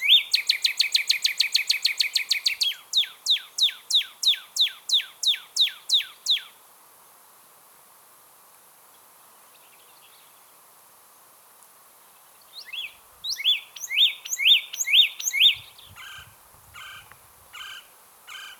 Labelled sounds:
Northern Cardinal (Cardinalis cardinalis)
- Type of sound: song